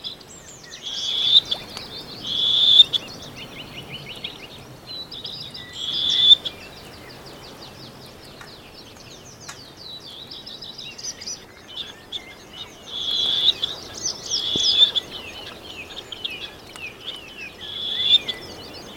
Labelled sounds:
Black-necked Grebe (Podiceps nigricollis)
- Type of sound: call
- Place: Egmond-Binnen, Bergen, Noord-Holland, Netherlands
- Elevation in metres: 0
- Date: 2017-05-13 10:30